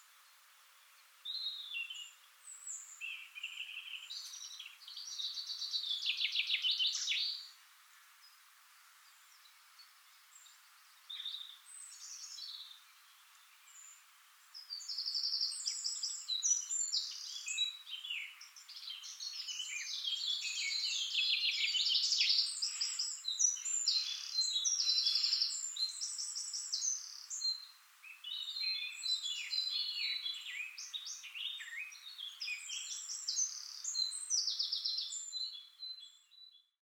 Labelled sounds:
Eurasian Blackcap (Sylvia atricapilla)